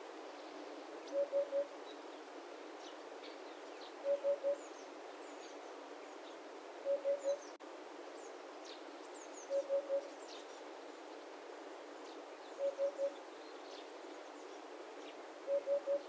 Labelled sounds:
Eurasian Hoopoe (Upupa epops)
- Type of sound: song